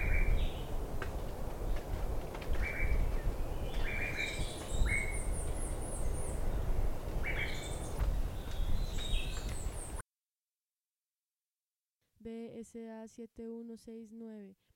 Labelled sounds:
Schwartz's Antthrush (Chamaeza turdina)
- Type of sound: call